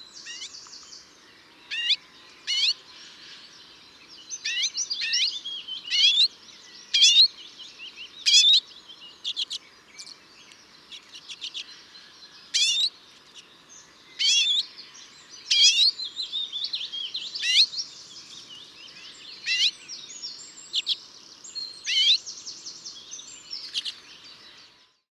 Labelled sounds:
Lesser Redpoll (Acanthis cabaret)
- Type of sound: call